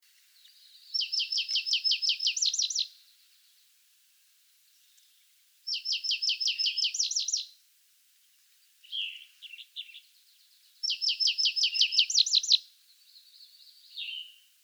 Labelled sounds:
Dark-eyed Junco (Junco hyemalis)
- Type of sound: song
- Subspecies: dorsalis
- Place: Agua Chiquita area, Sacramento Mountains, Otero County, New Mexico, United States
- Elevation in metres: 2900
- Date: 2020-06-19 07:07